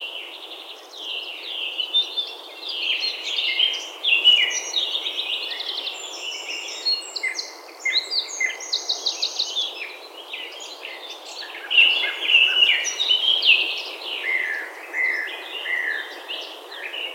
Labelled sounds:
Song Thrush (Turdus philomelos)
- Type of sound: song
- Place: Siebentischwald, Augsburg, Bavarian Swabia, Bavaria, Germany
- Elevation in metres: 500
- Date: 2014-06-02 10:00